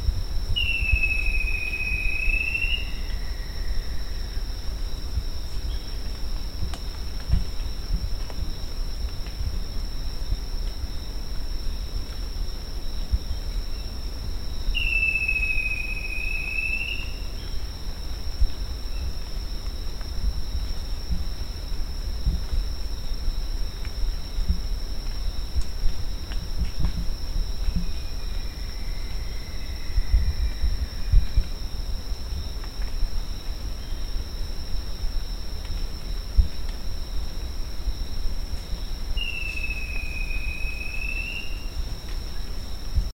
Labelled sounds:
Rufous-capped Antthrush (Formicarius colma)
- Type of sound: song